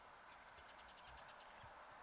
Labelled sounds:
Sardinian Warbler (Curruca melanocephala)
- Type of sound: call
- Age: adult
- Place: Saintes-Maries-de-la-Mer, Bouches-du-Rhône, Provence-Alpes-Côte d'Azur, France
- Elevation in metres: 0
- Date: 2020-10-01 20:08